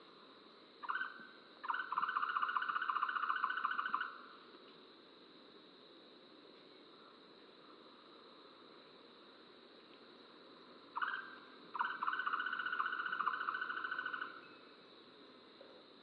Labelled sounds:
Flame-fronted Barbet (Psilopogon armillaris)
- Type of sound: song
- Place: Licin, Kabupaten Banyuwangi, Jawa Timur, Indonesia
- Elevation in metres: 1700
- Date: 2017-06-24 09:00